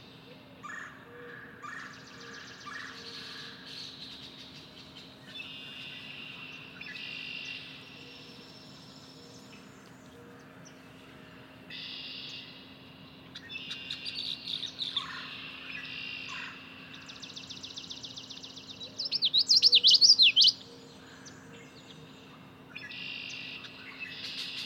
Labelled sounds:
Common Yellowthroat (Geothlypis trichas)
- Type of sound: song